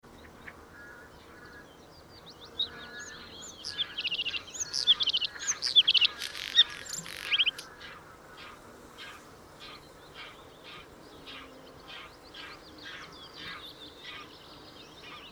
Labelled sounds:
Bluethroat (Luscinia svecica)
- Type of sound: song
- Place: Dillingen a.d.Donau (near Gundelfingen an der Donau), Bavarian Swabia, Bavaria, Germany
- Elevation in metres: 440
- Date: 2014-04-13 09:00